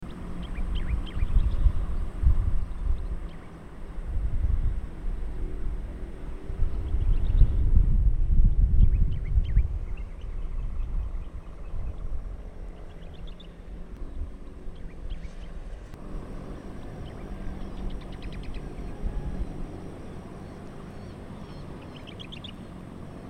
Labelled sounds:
Striated Grassbird (Megalurus palustris)
- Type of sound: song
- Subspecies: palustris
- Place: Danau Buyan, Sukasada, Kabupaten Buleleng, Bali, Indonesia
- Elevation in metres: 1200
- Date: 2016-09-19 09:30
- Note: Bird in the swamp ; background of main road nearby ; intervals shortened